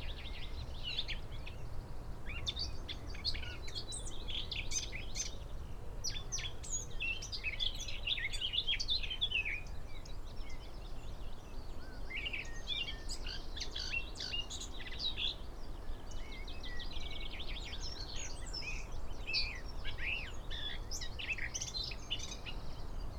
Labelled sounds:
Eurasian Blackcap (Sylvia atricapilla)
- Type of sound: song